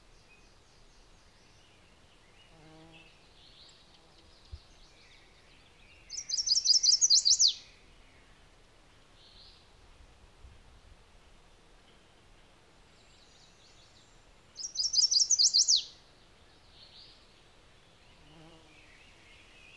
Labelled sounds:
Chestnut-sided Warbler (Setophaga pensylvanica)
- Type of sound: song